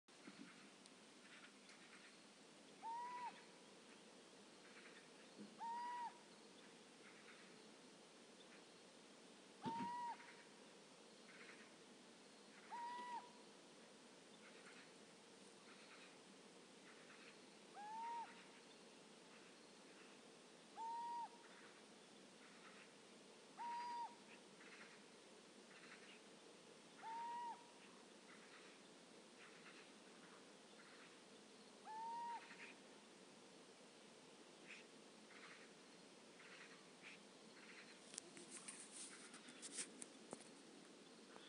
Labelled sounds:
Little Owl (Athene noctua)
- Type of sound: call
- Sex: male
- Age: adult
- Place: Yeşilhisar, Kayseri, Turkey
- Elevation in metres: 1100
- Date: 2021-06-12 04:45